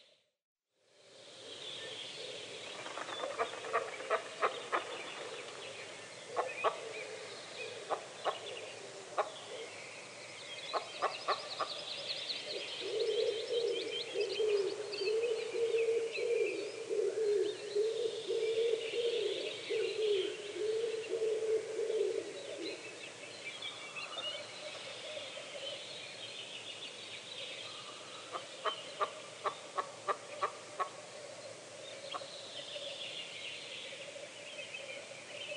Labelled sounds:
Western Capercaillie (Tetrao urogallus)
- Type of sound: call